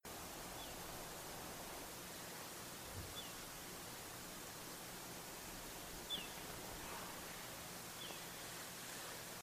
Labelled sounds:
Little Ringed Plover (Charadrius dubius)
- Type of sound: nocturnal flight call
- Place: Arrondissement de Mende (near Nasbinals), Lozère, Occitanie, France
- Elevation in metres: 1200
- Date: 2021-07-21 03:30